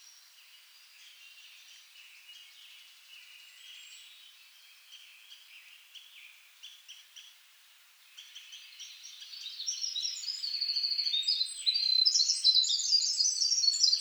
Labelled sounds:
Winter Wren (Troglodytes hiemalis)